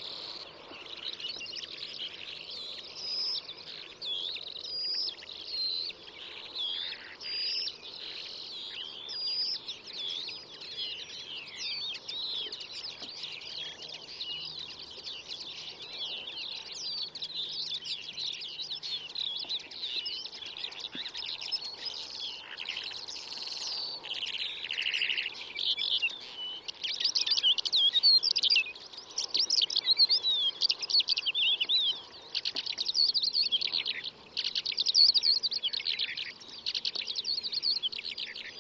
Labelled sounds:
Calandra Lark (Melanocorypha calandra)